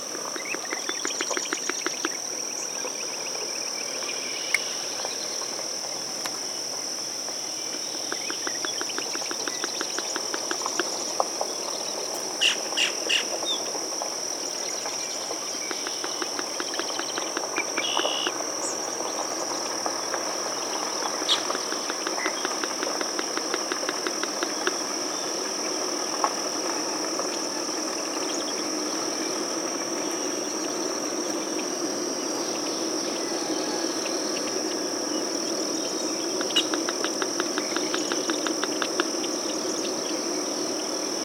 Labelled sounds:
Purple Gallinule (Porphyrio martinica)
- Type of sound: call